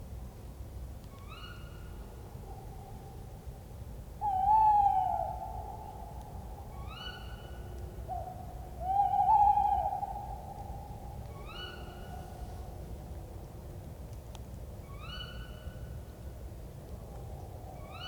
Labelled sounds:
Tawny Owl (Strix aluco)
- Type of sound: call, duet
- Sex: female, male
- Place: Chojnice (near Charzykowy), Chojnice County, Pomeranian Voivodeship, Poland
- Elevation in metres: 200
- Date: 2023-03-08 20:00